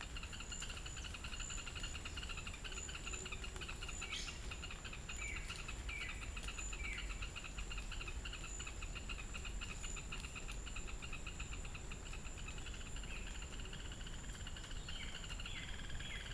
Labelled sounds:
Plain-brown Woodcreeper (Dendrocincla fuliginosa)
- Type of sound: song